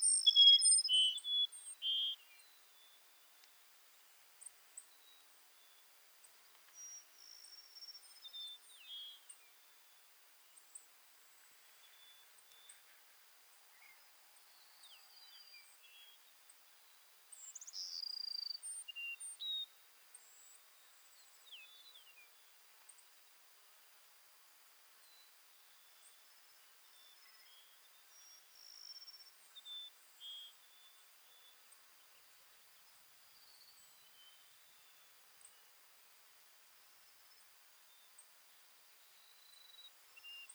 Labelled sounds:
Cassin's Sparrow (Peucaea cassinii)
- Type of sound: song